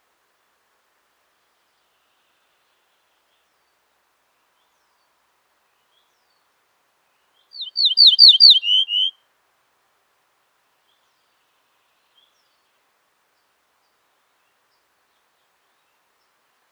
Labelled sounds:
Ortolan Bunting (Emberiza hortulana)
- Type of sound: song